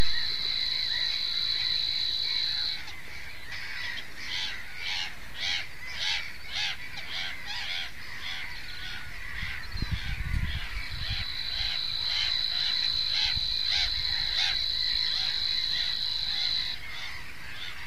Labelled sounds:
Savi's Warbler (Locustella luscinioides)
- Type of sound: song
- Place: Zoutleeuw, Flemish Brabant, Flanders, Belgium
- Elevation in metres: 30
- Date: 2014-06-22 11:00